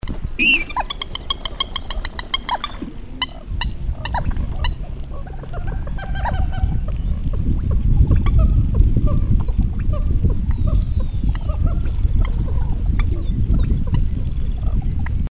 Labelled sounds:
Purple Gallinule (Porphyrio martinica)
- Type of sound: call, song
- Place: Piracicaba, São Paulo, Brazil
- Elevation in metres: 460
- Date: 2013-02-25 08:30